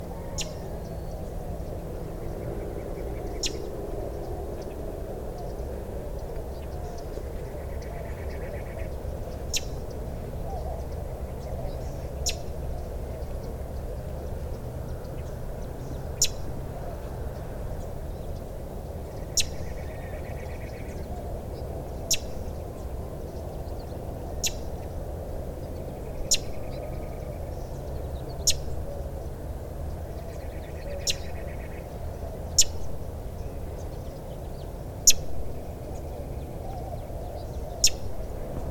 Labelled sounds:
Northern Mockingbird (Mimus polyglottos)
- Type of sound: call
- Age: adult
- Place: Tamarindos, Los Cabos, Baja California Sur, Mexico
- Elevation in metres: 10
- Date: 2022-02-10 09:00